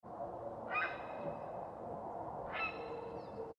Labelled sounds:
Grey Heron (Ardea cinerea)
- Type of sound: flight call
- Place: Gmina Pszczyna (near Łąka), pszczyński, śląskie, Poland
- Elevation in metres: 240
- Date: 2016-01-11 08:30